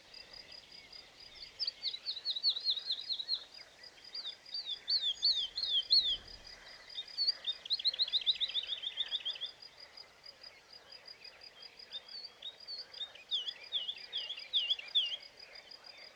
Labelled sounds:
Woodlark (Lullula arborea)
- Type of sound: song